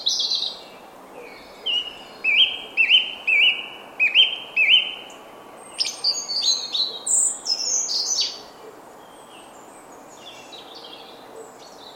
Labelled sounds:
Song Thrush (Turdus philomelos)
- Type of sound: song